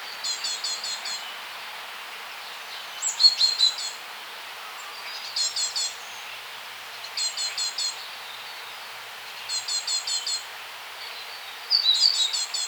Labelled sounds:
Great Tit (Parus major)